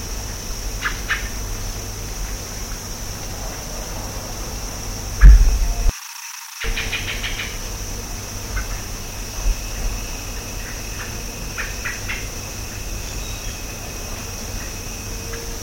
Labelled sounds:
Island Thrush (Turdus poliocephalus)
- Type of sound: call